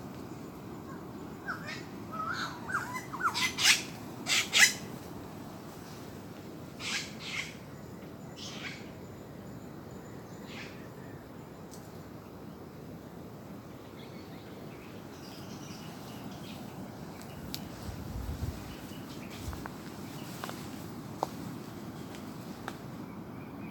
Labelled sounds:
Helmeted Friarbird (Philemon buceroides)
- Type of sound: song